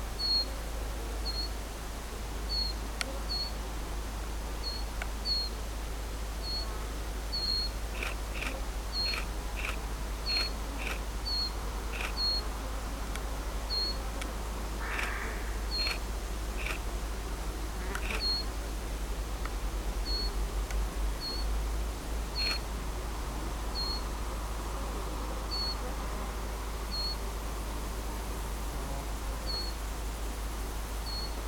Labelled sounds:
Common Chiffchaff (Phylloscopus collybita)
- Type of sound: call